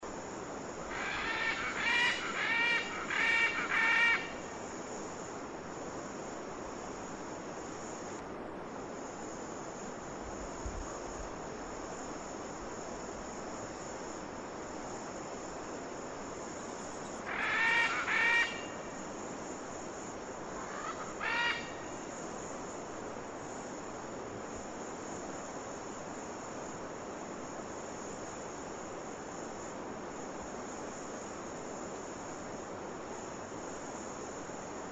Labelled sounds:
Military Macaw (Ara militaris)
- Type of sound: call
- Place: Manu Road San Pedro, Peru
- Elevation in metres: 1350
- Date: 2006-05-15 10:00